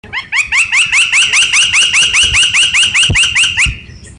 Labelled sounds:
Lineated Woodpecker (Dryocopus lineatus)
- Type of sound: call
- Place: Bosque de Pómac, north of Chiclayo, Lambayeque, Peru
- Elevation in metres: 70
- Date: 2007-04-14 8:00